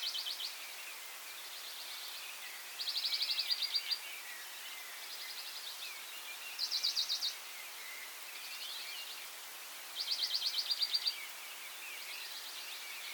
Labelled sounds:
Western Bonelli's Warbler (Phylloscopus bonelli)